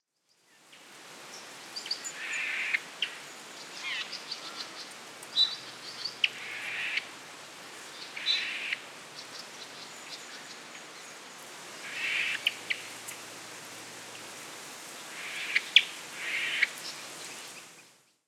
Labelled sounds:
Bar-breasted Honeyeater (Ramsayornis fasciatus)
- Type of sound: call
- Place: Mango Lagoon, Oyala-Thumotang NP, Queensland, Australia
- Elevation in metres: 80
- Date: 2018-08-30 07:30
- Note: Soft grating calls, with some 'plip' notes